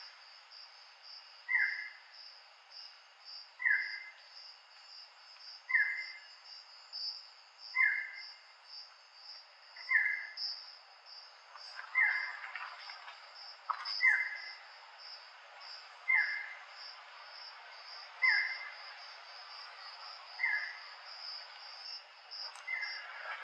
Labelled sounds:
Barred Forest Falcon (Micrastur ruficollis)
- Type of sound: call